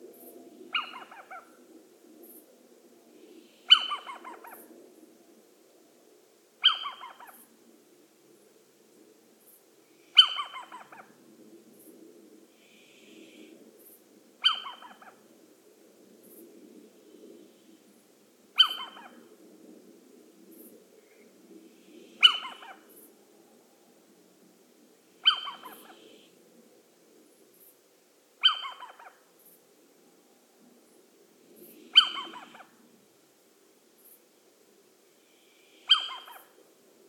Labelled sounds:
Little Owl (Athene noctua)
- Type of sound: call
- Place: Orp-Jauche, Brabant Wallon, Wallonie, Belgium
- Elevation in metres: 100
- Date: 2021-09-21 00:54